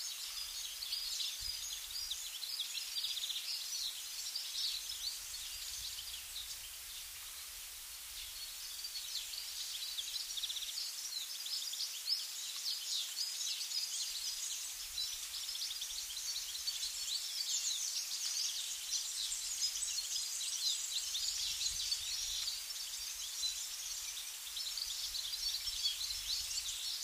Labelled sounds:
European Serin (Serinus serinus)
- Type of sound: song